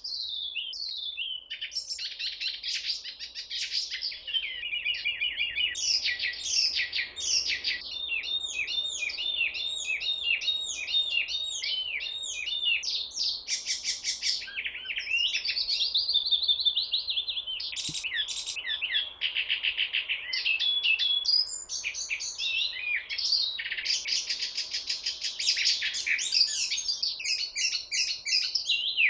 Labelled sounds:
Icterine Warbler (Hippolais icterina)
- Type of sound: song